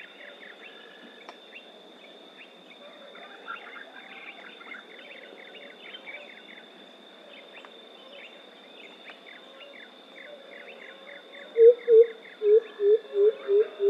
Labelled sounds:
Blue-headed Coucal (Centropus monachus)
- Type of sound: song